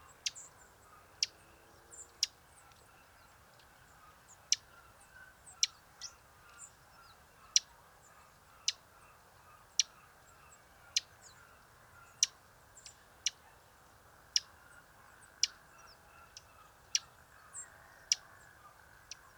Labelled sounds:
Lincoln's Sparrow (Melospiza lincolnii)
- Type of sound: call